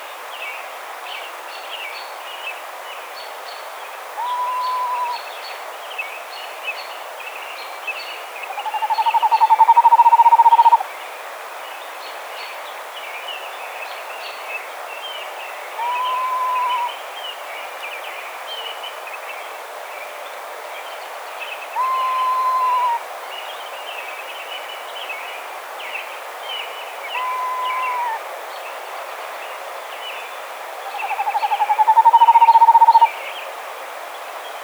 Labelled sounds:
Eastern Screech Owl (Megascops asio)
- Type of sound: song